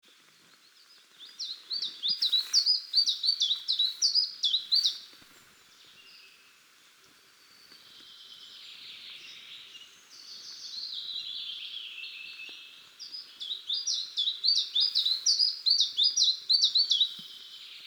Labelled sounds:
Common Chiffchaff (Phylloscopus collybita)
- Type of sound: song
- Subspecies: tristis
- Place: R Chusovoye, Shalinskiy rayon, Sverdlovsk Oblast, Russian Federation
- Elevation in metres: 240
- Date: 2007-06-09 19:00